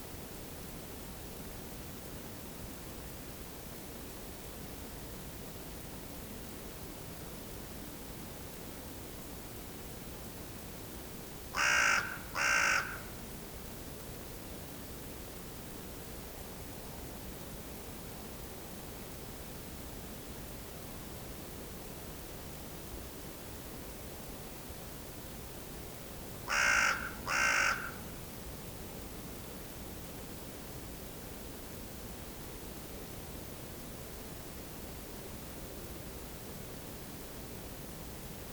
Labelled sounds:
Carrion Crow (Corvus corone)
- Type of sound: nocturnal flight call